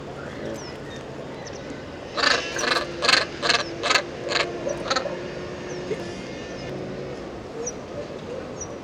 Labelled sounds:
Northern Gannet (Morus bassanus)
- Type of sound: call
- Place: Carry-le-Rouet, Bouches-du-Rhône, Provence-Alpes-Côte d'Azur, France
- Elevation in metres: 0
- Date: 2021-05-30 15:00